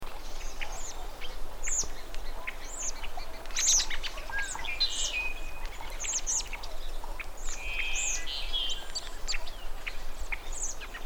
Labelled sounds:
American Robin (Turdus migratorius)
- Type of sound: call
- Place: Rocky Point Bird Observatory, Metchosin, Vancouver Island, BC, Canada
- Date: 2012-09-24 07:57